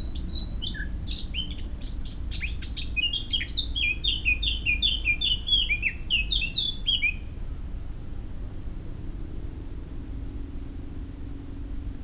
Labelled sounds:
Eurasian Blackcap (Sylvia atricapilla)
- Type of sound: song